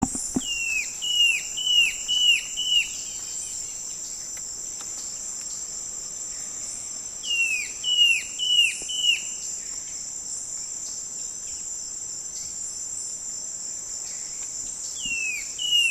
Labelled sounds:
Slate-colored Antbird (Myrmelastes schistaceus)
- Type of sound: song
- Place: El Encanto, El Encanto, Amazonas, Colombia
- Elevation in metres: 140
- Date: 2017-02-03 10:30